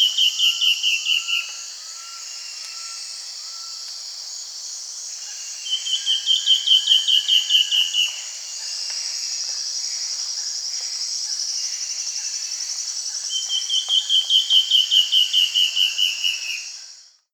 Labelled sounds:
Black-faced Antbird (Myrmoborus myotherinus)
- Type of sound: song